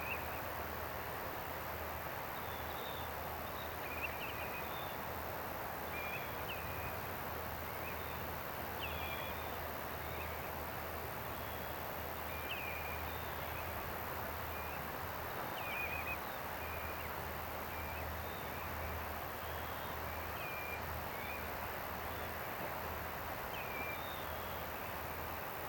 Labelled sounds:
Common Redshank (Tringa totanus)